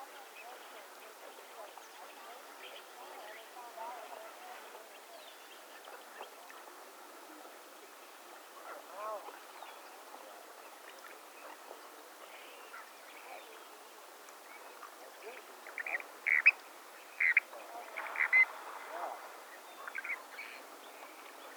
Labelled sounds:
Western Grebe (Aechmophorus occidentalis)
- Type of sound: song